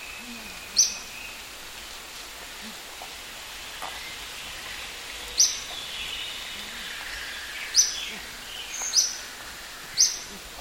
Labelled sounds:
Olive-faced Flatbill (Tolmomyias viridiceps)
- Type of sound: call
- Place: Cordillera Escalera, San Martin, Peru
- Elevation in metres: 1100
- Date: 2014-05-19 09:00